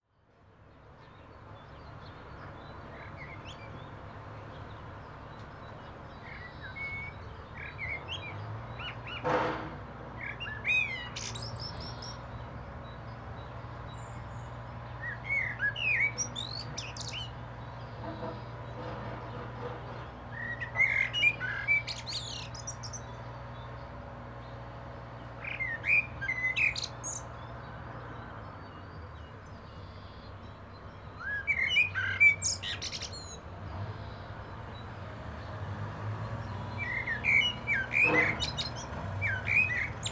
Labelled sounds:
Common Blackbird (Turdus merula)
- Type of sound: song
- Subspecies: merula
- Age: adult
- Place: Hochdorf / Enz, Baden-Württemberg, Germany
- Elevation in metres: 360
- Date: 2022-03-16 09:17